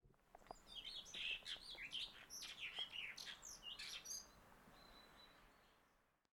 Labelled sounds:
Blue Rock Thrush (Monticola solitarius)
- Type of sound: song
- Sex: male
- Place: Delfi, Central Greece, Greece
- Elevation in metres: 550
- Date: 2021-10-17 08:30
- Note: Short burst of song from male on roof in Delphi village, before being chased by several House Sparrows, which caused him to fly